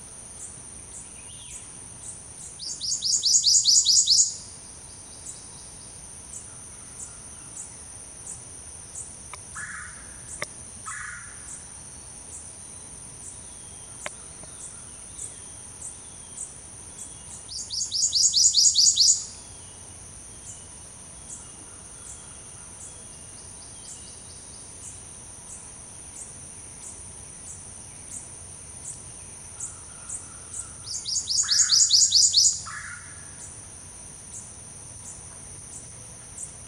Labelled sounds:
Prothonotary Warbler (Protonotaria citrea)
- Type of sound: song